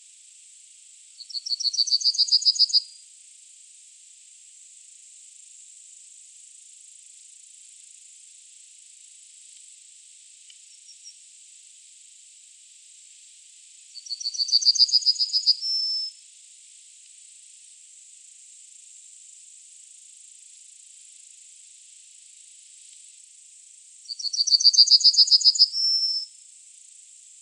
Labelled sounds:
Yellowhammer (Emberiza citrinella)
- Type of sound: song
- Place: Gmina Białowieża (near Budy), hajnowski, podlaskie, Poland
- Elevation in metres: 160
- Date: 2016-07-16 15:30